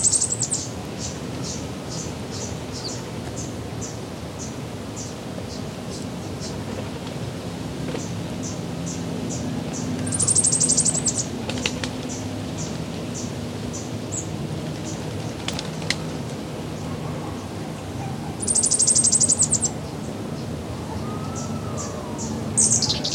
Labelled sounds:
Rusty Flowerpiercer (Diglossa sittoides)
- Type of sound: song